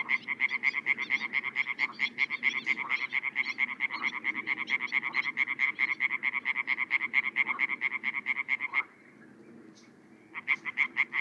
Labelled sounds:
Common Tree Frog (Hyla arborea)
- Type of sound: advertisement call